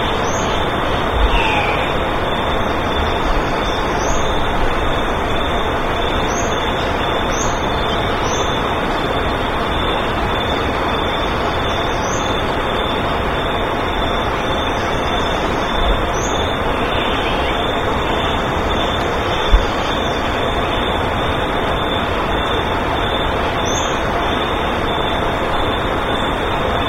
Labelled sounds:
Andean Cock-of-the-rock (Rupicola peruvianus)
- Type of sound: song